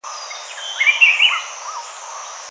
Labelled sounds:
Black-crested Bulbul (Rubigula flaviventris)
- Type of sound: song
- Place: Mount Lang Bian, Vietnam
- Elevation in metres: 1800
- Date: 2009-02-19